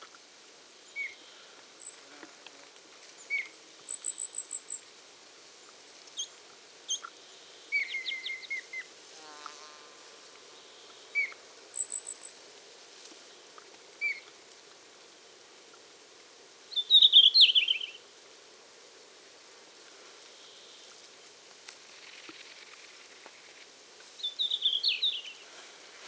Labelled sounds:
Red-flanked Bluetail (Tarsiger cyanurus)
- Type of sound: alarm call, call
- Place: Slyudyansky District, Irkutskaya oblast, Russian Federation
- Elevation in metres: 500
- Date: 2019-06-26 05:00